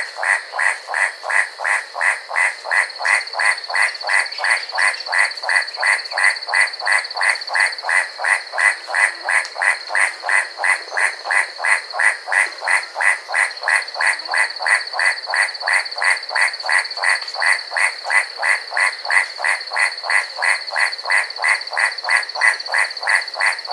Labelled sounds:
White-striped Forest Rail (Rallicula leucospila)
- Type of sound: song